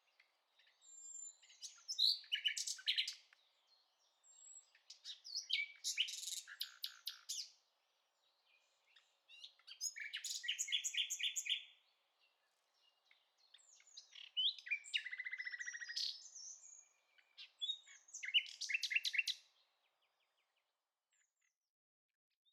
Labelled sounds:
Common Nightingale (Luscinia megarhynchos)
- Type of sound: song